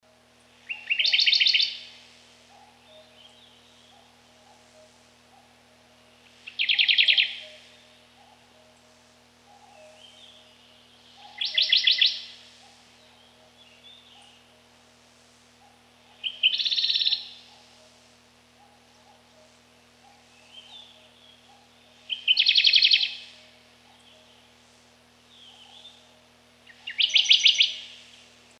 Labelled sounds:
Radde's Warbler (Phylloscopus schwarzi)
- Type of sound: song
- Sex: male
- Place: Bychikha, Khabarovsky District, Khabarovsk Krai, Russian Federation
- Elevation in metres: 60
- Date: 1994-06-05 15:00